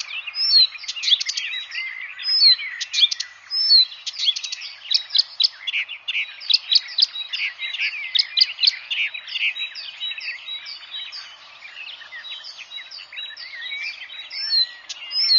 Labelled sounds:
Blyth's Reed Warbler (Acrocephalus dumetorum)